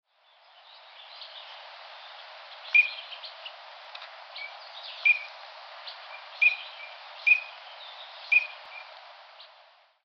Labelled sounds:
Green-winged Teal (Anas carolinensis)
- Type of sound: call
- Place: Cranberry Marsh, Valemount, British Columbia, Canada
- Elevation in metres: 800
- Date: 2014-06-06 17:00